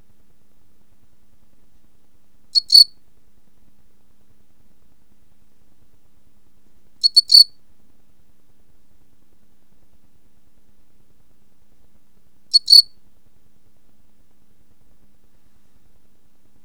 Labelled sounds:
Truljalia versicolor
- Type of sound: calling song